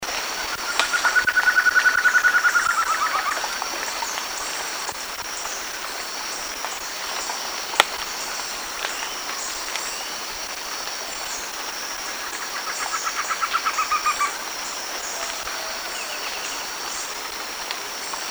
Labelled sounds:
Amazonian Antshrike (Thamnophilus amazonicus)
- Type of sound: song
- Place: São Gabriel da Cachoeira, Amazonas, Brazil
- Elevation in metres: 70
- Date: 1998-12-18 07:15
- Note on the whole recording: left bank of rio Negro - forest edge